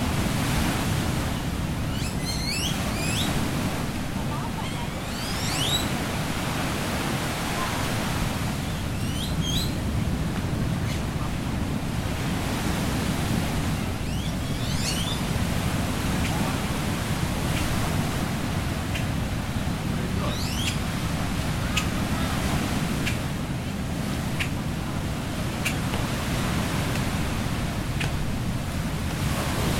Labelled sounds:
Great-tailed Grackle (Quiscalus mexicanus)
- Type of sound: song